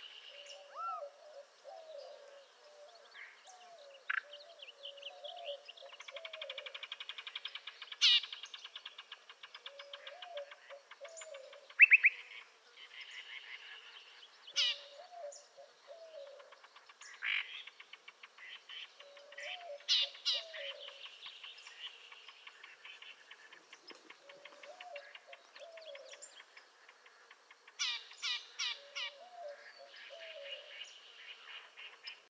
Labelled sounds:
Yellow-breasted Chat (Icteria virens)
- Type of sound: song